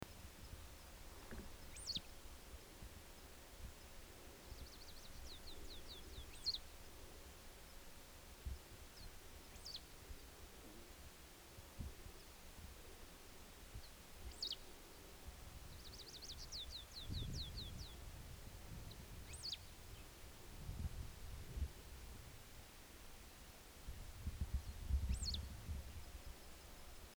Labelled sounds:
Serra Finch (Embernagra longicauda)
- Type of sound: song
- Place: Campina do Bananal, Brazil
- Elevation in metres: 1200
- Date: 2022-02-28 07:30